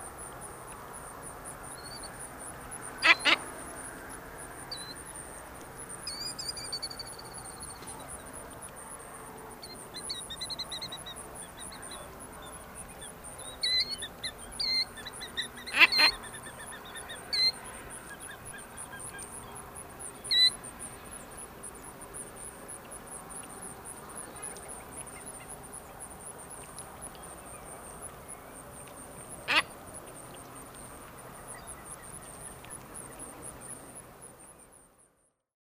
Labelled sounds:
White-faced Ibis (Plegadis chihi)
- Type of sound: call